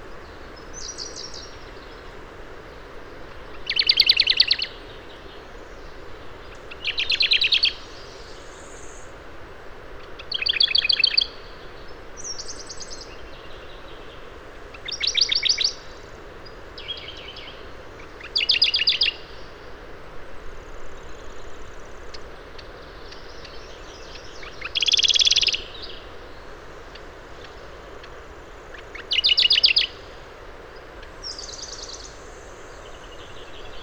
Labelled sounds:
Radde's Warbler (Phylloscopus schwarzi)
- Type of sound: song